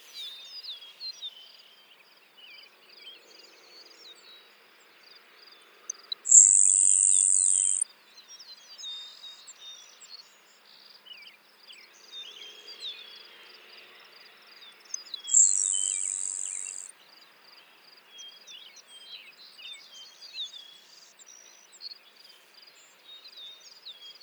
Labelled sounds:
Grasshopper Sparrow (Ammodramus savannarum)
- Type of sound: song